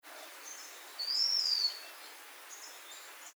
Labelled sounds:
Slaty-backed Chat-Tyrant (Ochthoeca cinnamomeiventris)
- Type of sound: call
- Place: Reserva Rio Blanco, Aguas de Manizales, Manizales, Colombia
- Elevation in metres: 2200
- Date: 2017-02-03 16:42